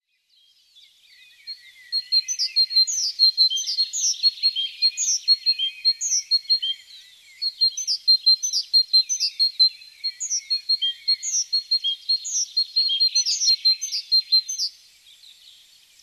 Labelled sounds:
Great Tit (Parus major)
- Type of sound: duet, song
- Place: Ruotila, Kouvola, Kymenlaakso, Finland
- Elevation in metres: 40
- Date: 2020-05-13 04:00